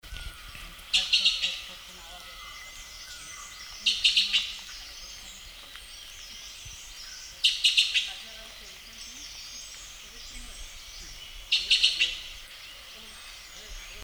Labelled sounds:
Red-billed Blue Magpie (Urocissa erythroryncha)
- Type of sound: call
- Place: Sattal, Nainital, Uttarakhand, India
- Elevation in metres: 1300
- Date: 2016-04-04 10:00